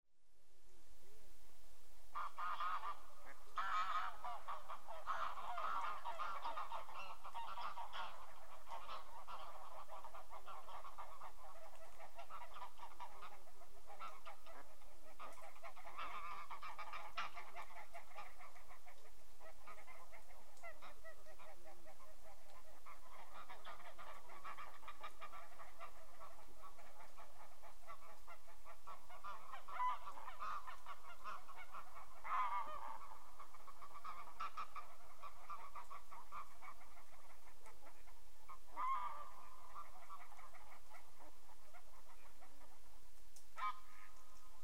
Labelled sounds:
Greylag Goose (Anser anser)
- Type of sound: call
- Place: Akcja Siemianowka Bird Ringing Station (near Siemianowka), Podlaskie Voivodeship, Poland
- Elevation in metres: 150
- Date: 2020-10-25 01:00